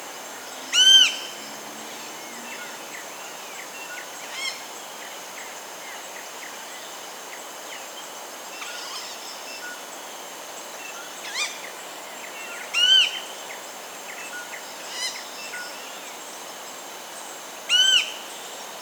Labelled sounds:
Banded Woodpecker (Chrysophlegma miniaceum)
- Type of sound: call
- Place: Central Catchment Nature Reserve, Singapore
- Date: 2022-04-12 07:59